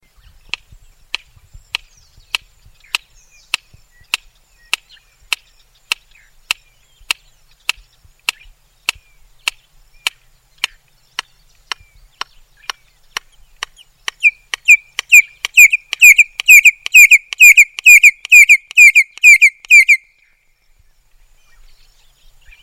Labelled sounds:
Red-crested Korhaan (Lophotis ruficrista)
- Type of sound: call
- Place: Kruger National Park (near Kruger Park), Ehlanzeni, Mpumalanga, South Africa
- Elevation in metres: 260
- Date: 2015-01-04 06:00